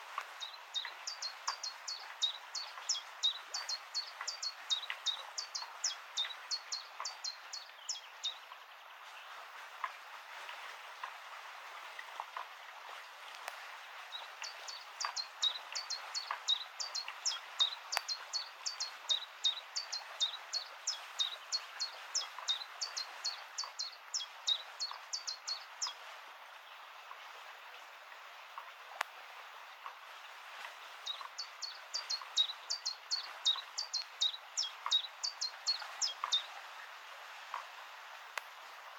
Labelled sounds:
Common Chiffchaff (Phylloscopus collybita)
- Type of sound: aberrant, song
- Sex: male
- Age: adult
- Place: Kortenhoef, Wijdemeren, Noord-Holland, Netherlands
- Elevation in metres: 3
- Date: 2021-04-22 17:01
- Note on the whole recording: high pass filter 24dB 750Hz